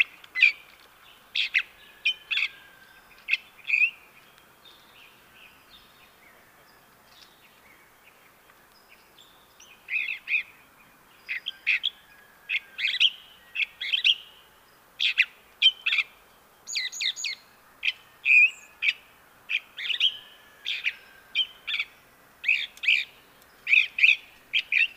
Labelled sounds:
California Thrasher (Toxostoma redivivum)
- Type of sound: song